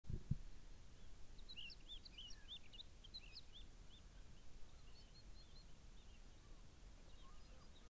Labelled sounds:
Woodlark (Lullula arborea)
- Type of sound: flight call
- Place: Greifswalder Oie, Mecklenburg-Vorpommern, Germany
- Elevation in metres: 10
- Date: 2020-02-23 14:30